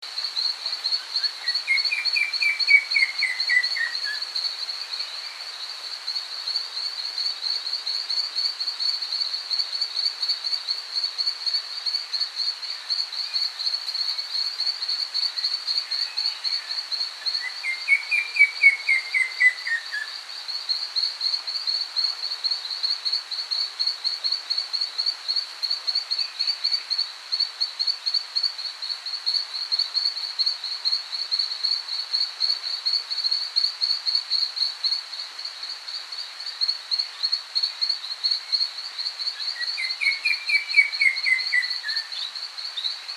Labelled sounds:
Cocoa Woodcreeper (Xiphorhynchus susurrans)
- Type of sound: song
- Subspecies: susurrans
- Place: Asa Wright Nature Center, Trinidad & Tobago
- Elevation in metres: 300
- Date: 2011-05-01
- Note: Singing from bamboo about 1m off ground